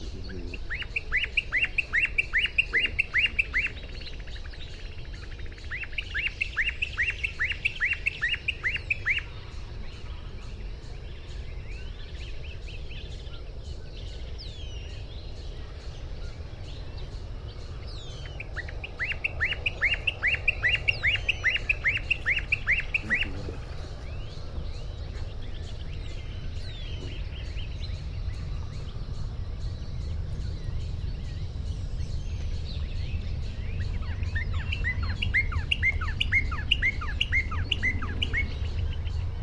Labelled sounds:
Sclater's Wren (Campylorhynchus humilis)
- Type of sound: song
- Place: Colima, Colima, Mexico
- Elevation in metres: 600
- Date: 2016-05-18 09:00